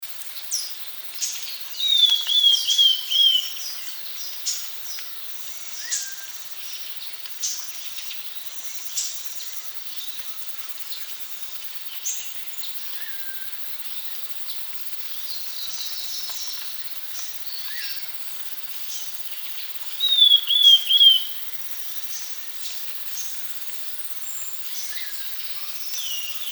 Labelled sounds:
Chestnut-crowned Becard (Pachyramphus castaneus)
- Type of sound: song
- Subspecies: castaneus
- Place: Intervales State Park. Carmo road, Brazil
- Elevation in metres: 800
- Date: 2004-04-07 06:43